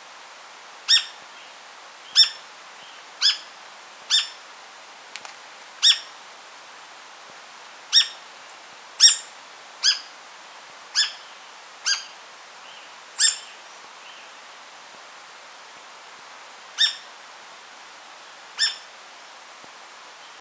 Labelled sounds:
White-eared Myza (Myza sarasinorum)
- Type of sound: call